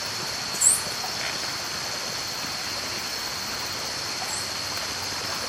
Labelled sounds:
Swallow Tanager (Tersina viridis)
- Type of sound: call
- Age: adult
- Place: Aparecida de Goiânia, Viveiro Madeira Real, Goiás, Brazil
- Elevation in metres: 750
- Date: 2022-03-05 7:26